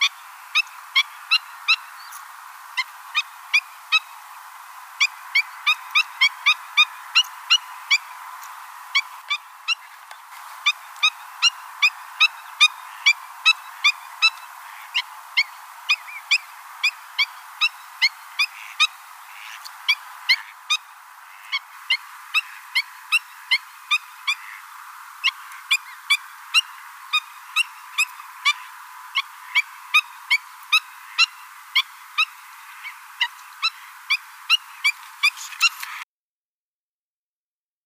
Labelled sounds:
Black-winged Stilt (Himantopus himantopus)
- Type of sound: call